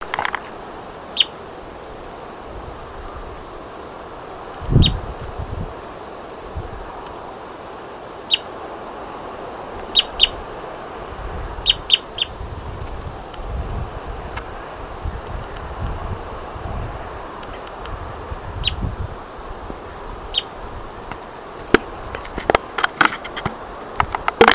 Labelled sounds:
Parrot Crossbill (Loxia pytyopsittacus)
- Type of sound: flight call
- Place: Haroldswick, Shetland Islands, Scotland, United Kingdom
- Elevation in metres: 30
- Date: 2022-10-16 16:00